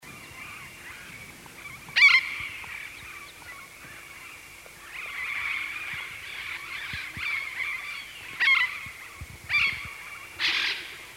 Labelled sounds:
Yellow-eared Parrot (Ognorhynchus icterotis)
- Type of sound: perched and flying birds at roost
- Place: Antioquia: below Méjico, Colombia
- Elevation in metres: 2950
- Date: 2004-08-19 17:50
- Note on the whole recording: Tape ref. A 29-,,144